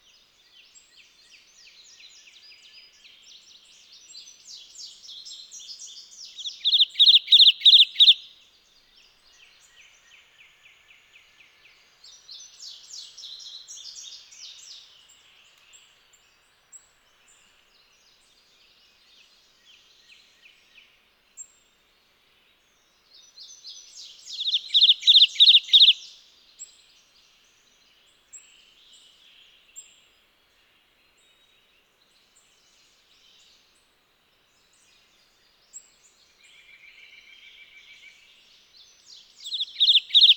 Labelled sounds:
Kentucky Warbler (Geothlypis formosa)
- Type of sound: song